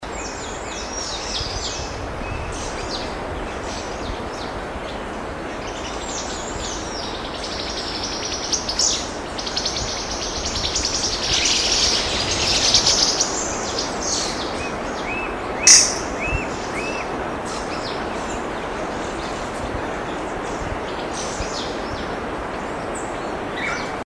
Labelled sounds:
Yellow-green Grosbeak (Caryothraustes canadensis)
- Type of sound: call
- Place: Reserva Ecológica de Guapiaçu, RJ, Brazil
- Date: 2007-08-18 10:30